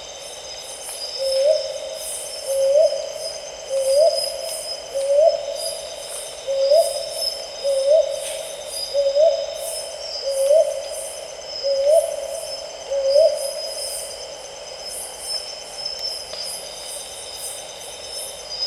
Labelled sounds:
Brown Hawk-Owl (Ninox scutulata)
- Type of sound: song